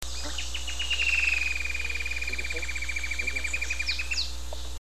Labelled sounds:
Straight-billed Woodcreeper (Dendroplex picus)
- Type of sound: song
- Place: Engenho Cachoeira Linda, Barreiros, Pernambuco, Brazil
- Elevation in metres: 60
- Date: 2009-02-26 9:30